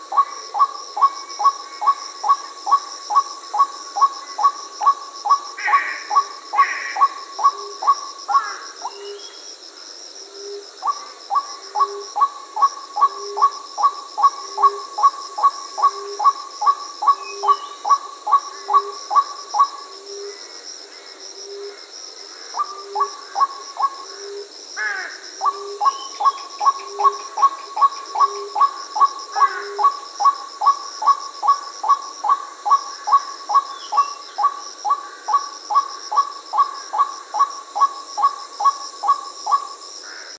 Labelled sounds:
White-breasted Waterhen (Amaurornis phoenicurus)
- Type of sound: song